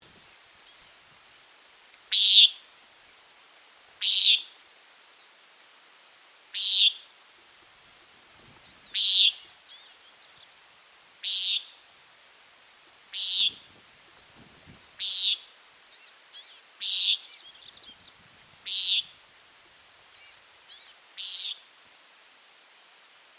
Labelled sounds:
Common Nighthawk (Chordeiles minor)
- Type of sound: call, flight call
- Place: Lincoln County, Nevada, United States
- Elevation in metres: 1900
- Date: 2018-06-09 06:30
- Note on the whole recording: Flying about 150ft above Pinyon-juniper woodland